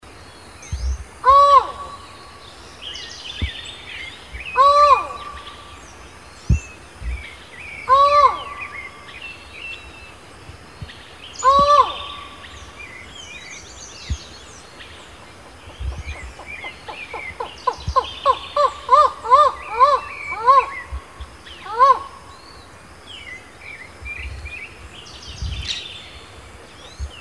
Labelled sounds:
Collared Forest Falcon (Micrastur semitorquatus)
- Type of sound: song
- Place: Catalão, Goiás State, Brazil
- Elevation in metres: 750
- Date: 2005-09-03 10:00